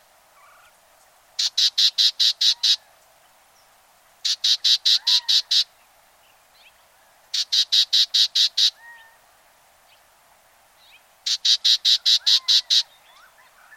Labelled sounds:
Black-tailed Gnatcatcher (Polioptila melanura)
- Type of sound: song